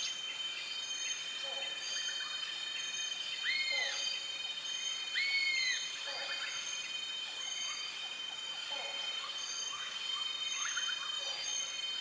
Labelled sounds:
Black-and-yellow Broadbill (Eurylaimus ochromalus)
- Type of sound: song